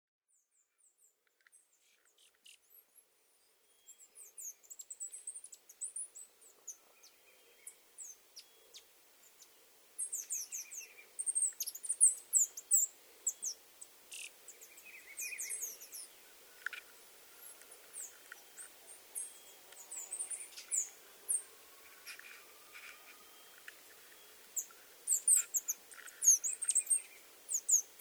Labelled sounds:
Brassy-breasted Tanager (Tangara desmaresti)
- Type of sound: alarm call, call
- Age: adult
- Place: Pico Caledônia, RJ, Brazil
- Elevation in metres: 1900
- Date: 2020-09-11 08:25